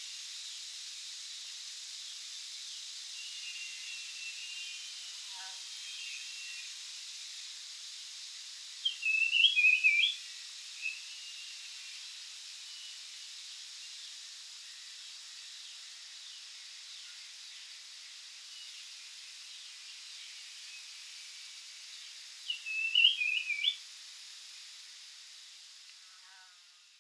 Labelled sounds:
Brown-cheeked Fulvetta (Alcippe poioicephala)
- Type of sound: song